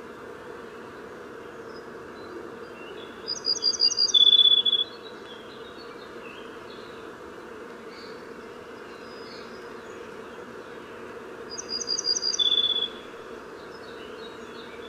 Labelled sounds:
Ortolan Bunting (Emberiza hortulana)
- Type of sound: song